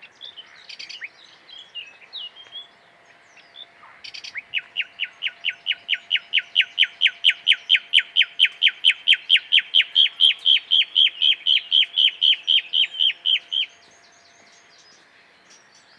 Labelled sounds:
Common Nightingale (Luscinia megarhynchos)
- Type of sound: song